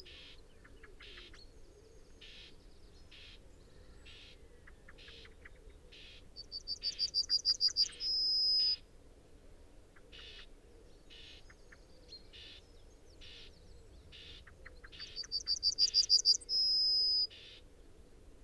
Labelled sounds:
Yellowhammer (Emberiza citrinella)
- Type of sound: song